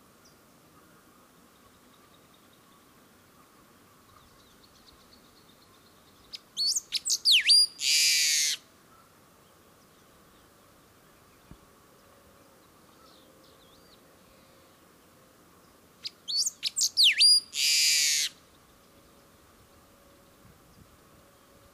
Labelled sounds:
Long-tailed Meadowlark (Leistes loyca)
- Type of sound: song